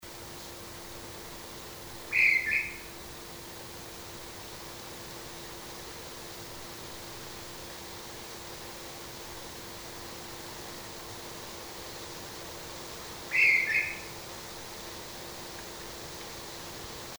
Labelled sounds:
Brown Tinamou (Crypturellus obsoletus)
- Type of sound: call
- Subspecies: ochraceiventris
- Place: Cusco: 'Inca Trail' between Wynnawaynu and Machu Picchu, Peru
- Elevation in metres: 2650
- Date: 1983-07-12